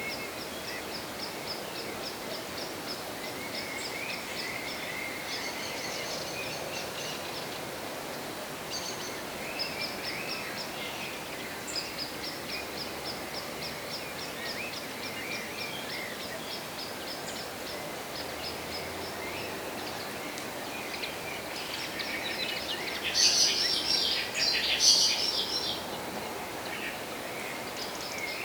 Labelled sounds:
Common Blackbird (Turdus merula)
- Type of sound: alarm call, call
- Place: Vila Nova de Cacela (near Tavira), Vila Real de Santo António, Faro, Portugal
- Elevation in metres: 0
- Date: 2019-03-11 18:41